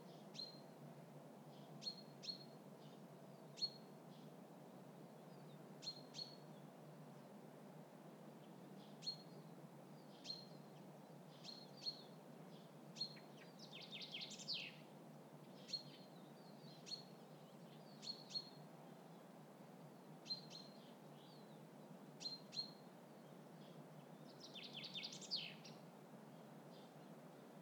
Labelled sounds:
Common Chaffinch (Fringilla coelebs)
- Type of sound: call